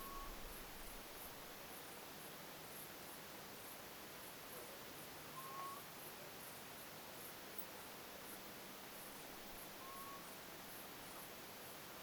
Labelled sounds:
Little Owl (Athene noctua)
- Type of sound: call